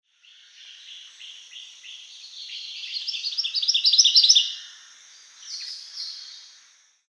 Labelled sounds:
Laura's Woodland Warbler (Phylloscopus laurae)
- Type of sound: song
- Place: Imanda Forest, Mpongwe, Copperbelt Province, Zambia
- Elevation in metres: 1200
- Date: 2020-03-26